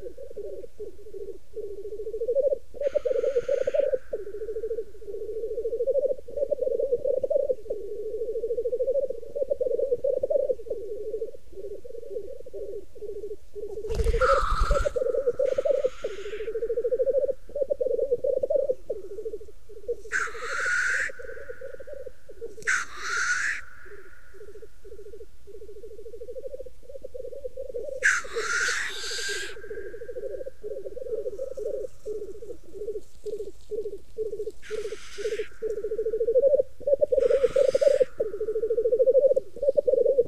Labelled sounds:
Black Grouse (Lyrurus tetrix)
- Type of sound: song